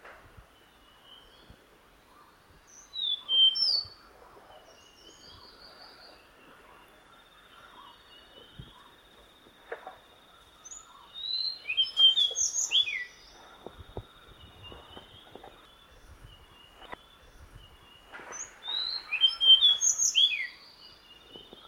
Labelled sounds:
Large Blue Flycatcher (Cyornis magnirostris)
- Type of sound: song